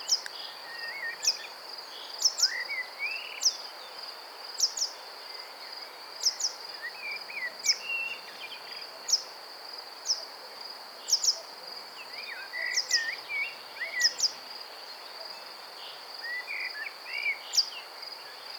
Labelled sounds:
Common Chaffinch (Fringilla coelebs)
- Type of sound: call